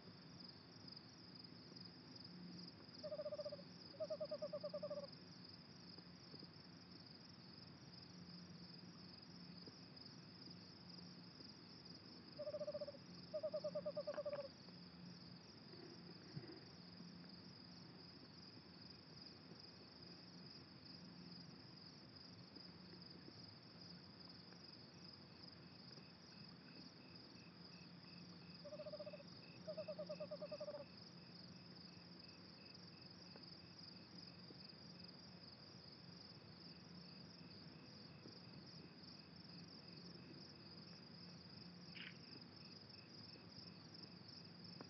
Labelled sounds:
Western Screech Owl (Megascops kennicottii)
- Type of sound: song